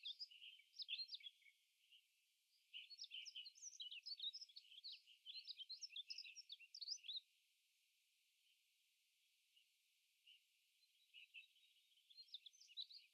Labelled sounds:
Yellow-throated Bunting (Emberiza elegans)